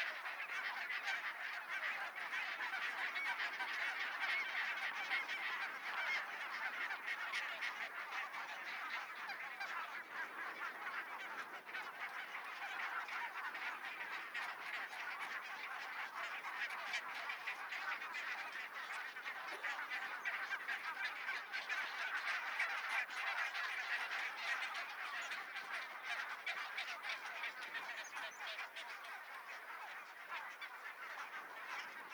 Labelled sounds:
Barnacle Goose (Branta leucopsis)
- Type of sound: call